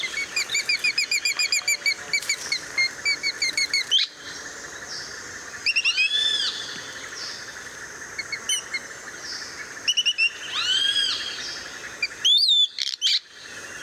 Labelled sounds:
Piratic Flycatcher (Legatus leucophaius)
- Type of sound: call
- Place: Macouria, Pointe liberté, French Guiana
- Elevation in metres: 10
- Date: 2023-02-19 08:10